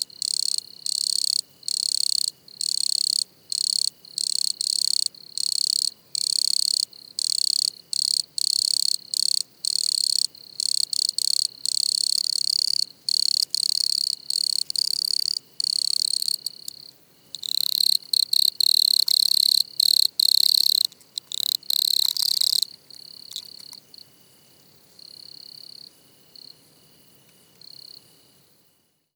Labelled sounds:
Wood Cricket (Nemobius sylvestris)